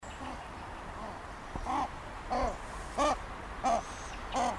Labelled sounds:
Northern Raven (Corvus corax)
- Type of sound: call
- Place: Parque da paz (near Almada), Almada, Setúbal, Portugal
- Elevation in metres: 30
- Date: 2015-10-12 17:00
- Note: Domestic and escaped, with a ring, very friendly, interacting with me, probably looking for food